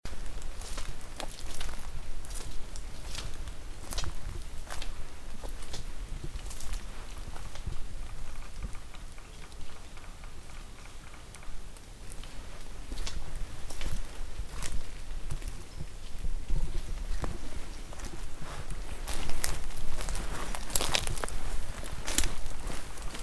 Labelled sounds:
Mottled Piculet (Picumnus nebulosus)
- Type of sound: Druming
- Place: Prefectura de Garabí, Corrientes, Argentina
- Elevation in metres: 60
- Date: 2011-07-22 10:00